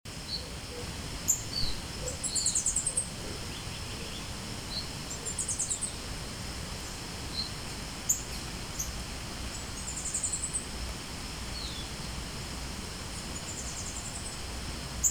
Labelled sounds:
Guira Tanager (Hemithraupis guira)
- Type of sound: song
- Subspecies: guirina
- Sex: male
- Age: adult
- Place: Qawana Reserva Natural, Ibagué, Tolima, Colombia
- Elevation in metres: 1300
- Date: 2021-12-29 06:30